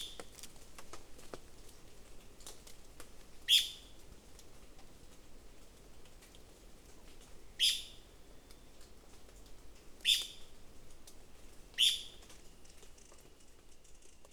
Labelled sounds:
Pale-browed Treehunter (Cichlocolaptes leucophrus)
- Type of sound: song